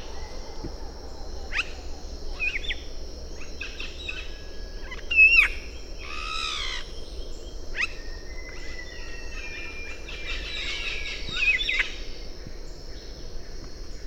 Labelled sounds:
Red-fan Parrot (Deroptyus accipitrinus)